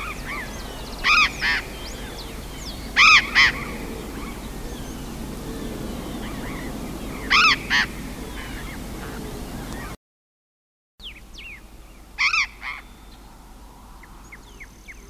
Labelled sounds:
Burrowing Parrot (Cyanoliseus patagonus)
- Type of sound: call